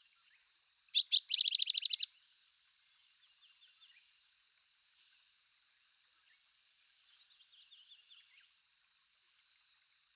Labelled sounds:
Oaxaca Sparrow (Aimophila notosticta)
- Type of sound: song